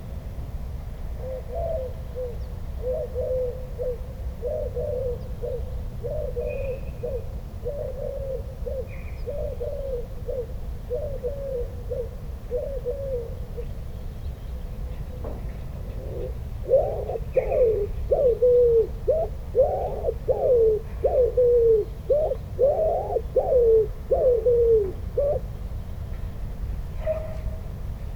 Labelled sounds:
Common Wood Pigeon (Columba palumbus)
- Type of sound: song
- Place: Marki, powiat wołomiński, mazowieckie, Poland
- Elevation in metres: 80
- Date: 2021-05-06 05:30